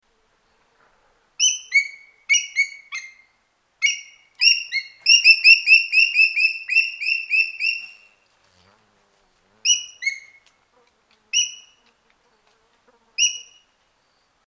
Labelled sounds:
Pale-billed Hornbill (Lophoceros pallidirostris)
- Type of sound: call, song
- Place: Kasanka National Park, Zambia
- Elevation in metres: 1200
- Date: 2023-04-10 12:00
- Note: Response of group to playback